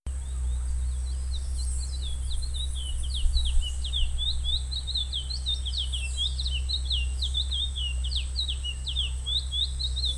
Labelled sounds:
Thick-billed Seed Finch (Sporophila funerea)
- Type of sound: song
- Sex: male
- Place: San Francisco Nature Reserve, Torti, Panama
- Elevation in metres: 320
- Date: 2017-07-06 08:55
- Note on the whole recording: Male singing overhead. Recording was normalized to -3 dB